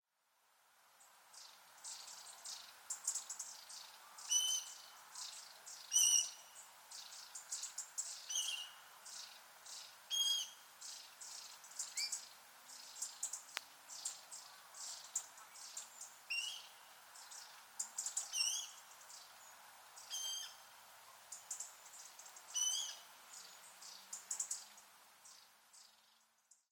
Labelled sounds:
Long-tailed Tit (Aegithalos caudatus)
- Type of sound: call
- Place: Gmina Goczałkowice-Zdrój (near Zabłocie), Powiat cieszyński, Śląskie, Poland
- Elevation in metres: 260
- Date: 2020-11-08 07:30